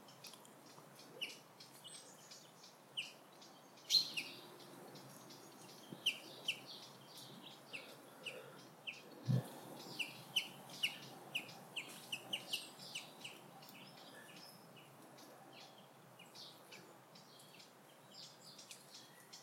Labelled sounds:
Eurasian Blackcap (Sylvia atricapilla)
- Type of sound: call